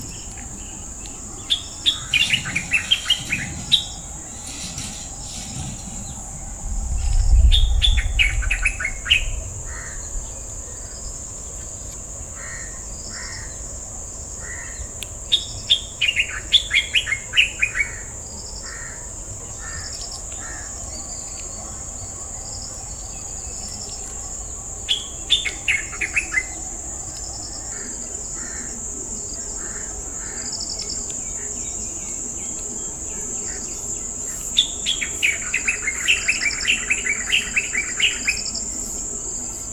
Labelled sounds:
White-browed Bulbul (Pycnonotus luteolus)
- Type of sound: call
- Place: IIT Madras, Chennai, Tamil Nadu, India
- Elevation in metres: 10
- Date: 2015-10-30 07:00